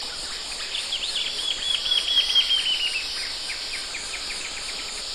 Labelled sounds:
Duida Woodcreeper (Lepidocolaptes duidae)
- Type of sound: song
- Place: Lower Rio Caura area, Bolivar, Venezuela
- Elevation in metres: 50
- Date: 1997-03-24 09:00
- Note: ID certainty 100%. (Archiv. tape 57 side A track 3 seq. A)